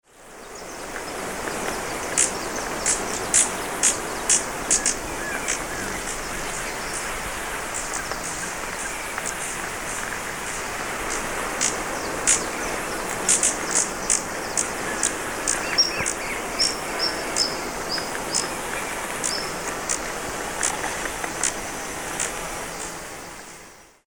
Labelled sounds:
Purple-backed Thornbill (Ramphomicron microrhynchum)
- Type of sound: call
- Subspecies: microrhynchum
- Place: Pichincha: Yanacocha, Volcán Pichincha, Ecuador
- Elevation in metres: 3500